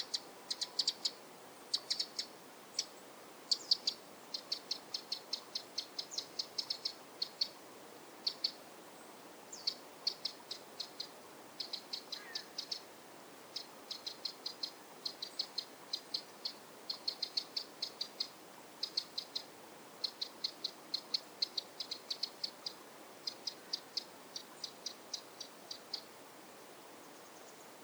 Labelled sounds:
Marsh Tit (Poecile palustris)
- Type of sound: call